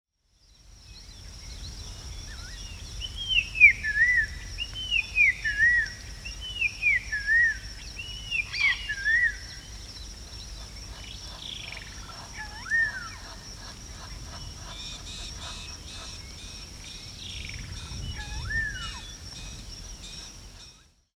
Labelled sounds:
Black-crowned Tchagra (Tchagra senegalus)
- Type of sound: song
- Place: Manyeleti Game Reserve, South Africa
- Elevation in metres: 360
- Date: 2023-08-30 06:30